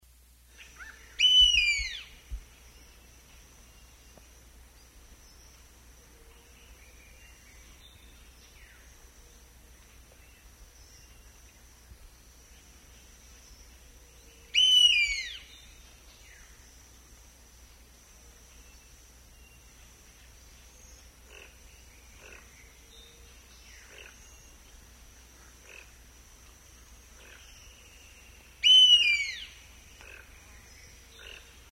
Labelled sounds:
Grey-lined Hawk (Buteo nitidus)
- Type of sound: call
- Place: Boa Vista. Ilha São José, Brazil
- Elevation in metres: 70
- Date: 2000-07-11 07:10
- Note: one of two individuals in tree in scrub on river island